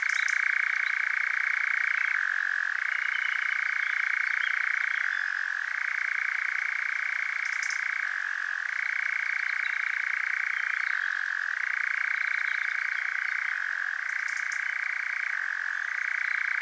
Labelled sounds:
European Nightjar (Caprimulgus europaeus)
- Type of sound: song